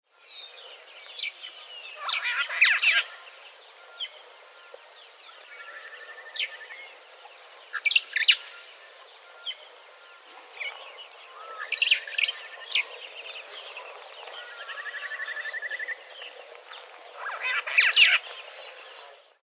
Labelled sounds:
Rüppell's Starling (Lamprotornis purpuroptera)
- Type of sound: call
- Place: Lake Mburo National Park, Kiruhura, Western Region, Uganda
- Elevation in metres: 1300
- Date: 2015-02-23 07:22